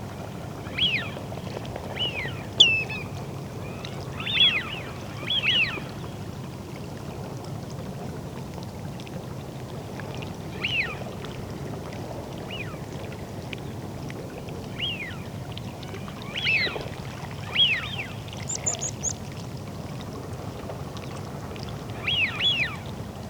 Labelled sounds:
Eurasian Wigeon (Mareca penelope)
- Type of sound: call